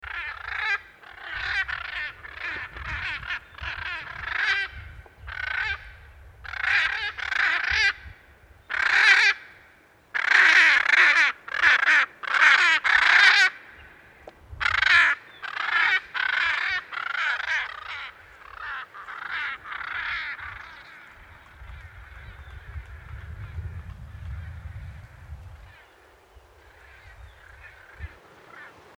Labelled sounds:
Hyacinth Macaw (Anodorhynchus hyacinthinus)
- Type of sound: flight call
- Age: adult
- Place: São Domingos, Goiás, Brazil
- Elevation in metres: 850
- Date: 2019-10-12 07:00